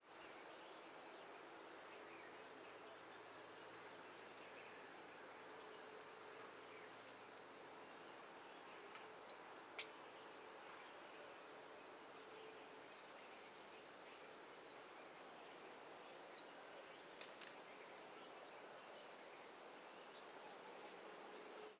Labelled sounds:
Hume's Leaf Warbler (Phylloscopus humei)
- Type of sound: call
- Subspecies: mandellii
- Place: Kandawgyi coffee farms, Pyin Oo Lwin, Myanmar
- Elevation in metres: 1130
- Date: 2019-10-29 11:56